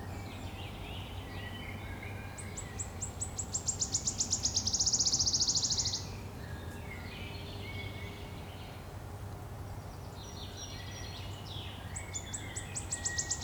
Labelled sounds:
Wood Warbler (Phylloscopus sibilatrix)
- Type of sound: song